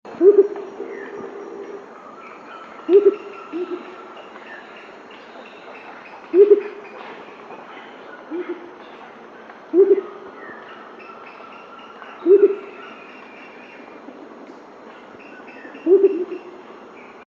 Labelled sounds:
Amazonian Motmot (Momotus momota)
- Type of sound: call
- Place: Junglaven Lodge, Amazonas, Venezuela
- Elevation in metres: 120
- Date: 2009-03-09